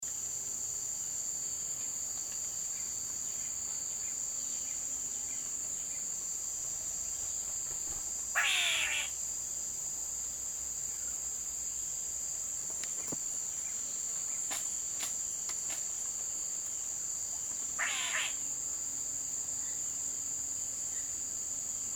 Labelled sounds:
Solitary Cacique (Cacicus solitarius)
- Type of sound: call
- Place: Bosque Ripario Rio Bodoquero - Vd San Jorge; Morelia, Caquetá, Colombia
- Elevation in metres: 240
- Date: 2021-11-21 11:00